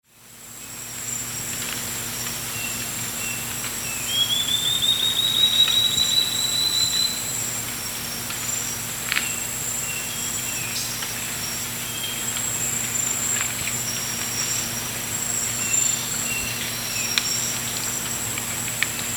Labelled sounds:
Ocellated Antbird (Phaenostictus mcleannani)
- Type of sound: song
- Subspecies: pacificus
- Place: Esmeraldas: 18.5 road km NNW Alto Tambo, Ecuador
- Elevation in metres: 450
- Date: 1997-04-19 08:40